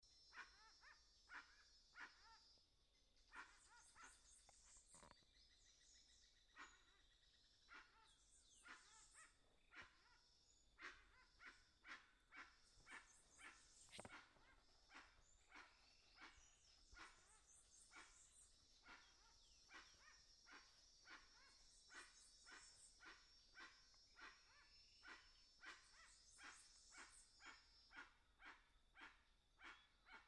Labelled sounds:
Dusky-legged Guan (Penelope obscura)
- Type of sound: alarm call, call
- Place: São Sebastião da Grama, São Paulo, Brazil
- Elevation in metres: 1200
- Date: 2014-08-31 05:30